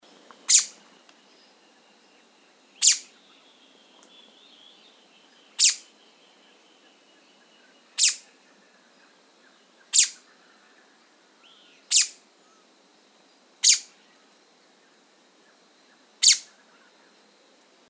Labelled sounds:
Slender Antbird (Rhopornis ardesiacus)
- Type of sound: alarm call?
- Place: Boa Nova, BA - dry forest, Brazil
- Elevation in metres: 730
- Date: 2007-09-21 06:30
- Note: From a male, responding to playback